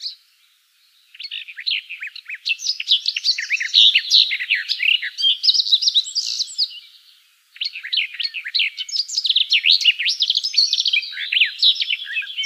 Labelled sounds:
Garden Warbler (Sylvia borin)
- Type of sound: song